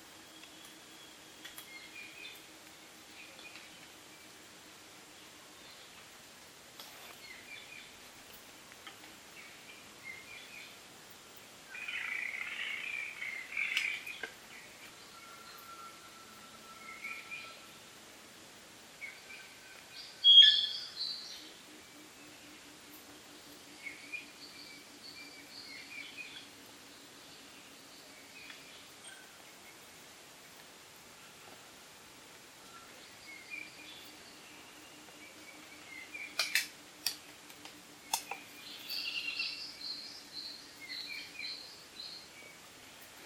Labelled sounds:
Black-girdled Barbet (Capito dayi)